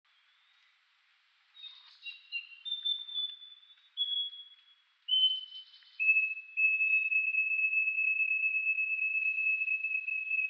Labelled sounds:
Southern Nightingale-Wren (Microcerculus marginatus)
- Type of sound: song
- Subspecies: marginatus
- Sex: male
- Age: adult
- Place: Sadiri Lodge, Bolivia
- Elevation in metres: 900
- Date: 2023-11-07 18:23
- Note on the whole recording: not seen; different from the one recorded three minutes earlier, or the earlier one that crossed the road; complete two-song song; low in primary forest